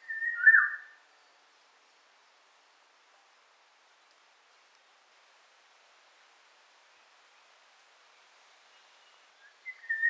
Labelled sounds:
Eurasian Golden Oriole (Oriolus oriolus)
- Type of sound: song